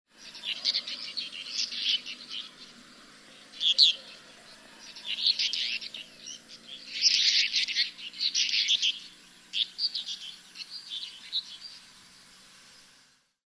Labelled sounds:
Preuss's Cliff Swallow (Petrochelidon preussi)
- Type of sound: call
- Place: Cape Coast - Twifo Praso Road, Ghana
- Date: 2022-03-21 17:00
- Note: Calls at a colony under a bridge along a busy road